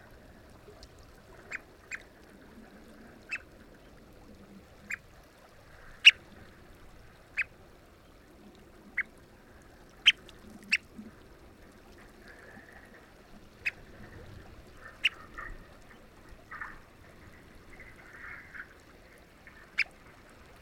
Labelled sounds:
Diademed Sandpiper-Plover (Phegornis mitchellii)
- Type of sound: call